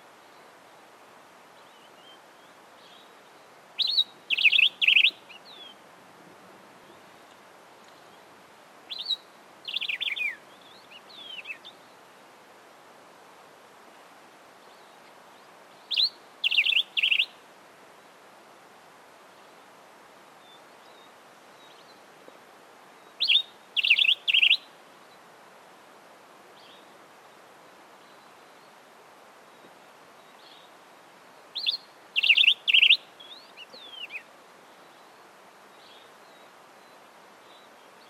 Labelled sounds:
Sombre Greenbul (Andropadus importunus)
- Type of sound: song